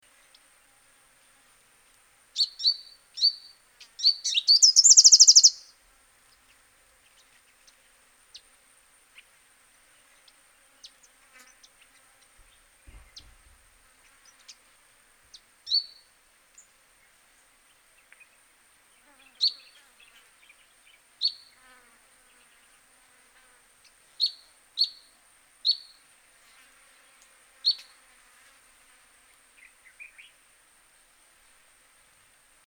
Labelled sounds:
White-bellied Sunbird (Cinnyris talatala)
- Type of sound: call, song
- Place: Sioma Camp, Senanga, Western Province, Zambia
- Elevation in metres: 1000
- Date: 2022-10-18 17:00